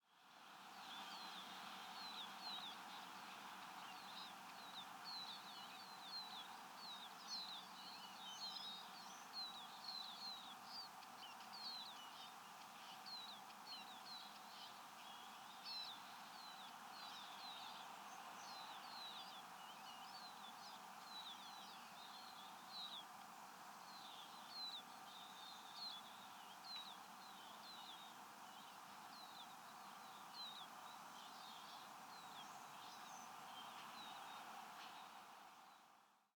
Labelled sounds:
Eurasian Siskin (Spinus spinus)
- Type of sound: nocturnal flight call
- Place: Panazol, Haute-Vienne, Nouvelle-Aquitaine, France
- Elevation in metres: 300
- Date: 2021-11-05 06:38